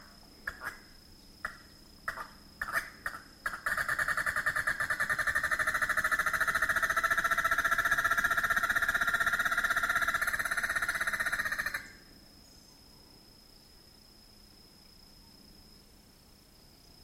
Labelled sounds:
Great Lizard Cuckoo (Coccyzus merlini)
- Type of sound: song
- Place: Cuba W side of Palpite, N of Playa Larga, Zapata, Cuba
- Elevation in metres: 3
- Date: 2010-12-07 08:42